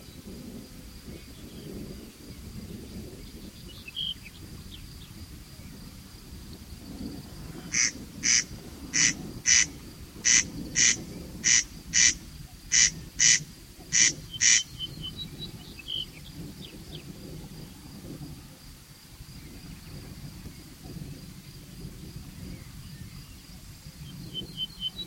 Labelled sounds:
Corn Crake (Crex crex)
- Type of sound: song